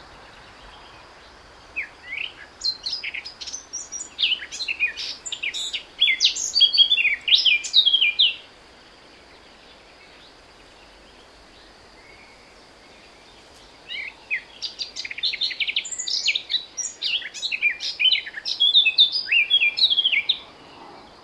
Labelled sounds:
Eurasian Blackcap (Sylvia atricapilla)
- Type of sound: song